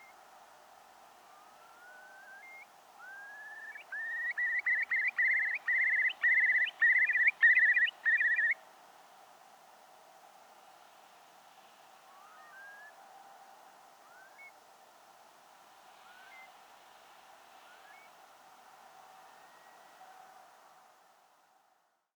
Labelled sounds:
Eurasian Curlew (Numenius arquata)
- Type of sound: nocturnal flight call